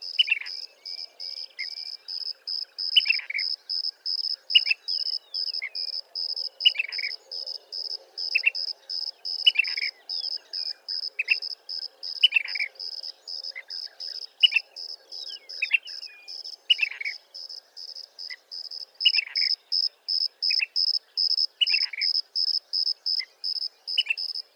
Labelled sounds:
Ash-throated Flycatcher (Myiarchus cinerascens)
- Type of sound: dawn song